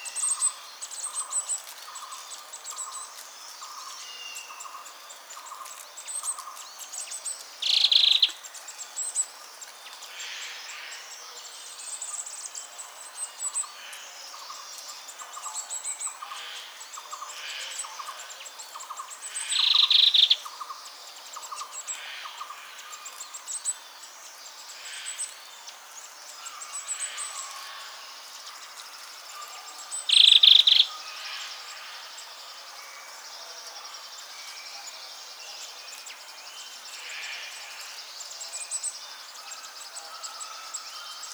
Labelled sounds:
Chestnut-vented Nuthatch (Sitta nagaensis)
- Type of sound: call